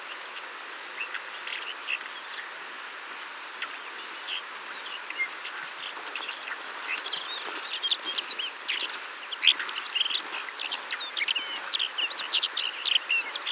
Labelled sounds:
Alpine Accentor (Prunella collaris)